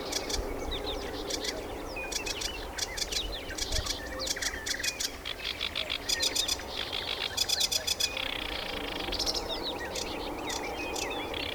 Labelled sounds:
Sedge Warbler (Acrocephalus schoenobaenus)
- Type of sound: song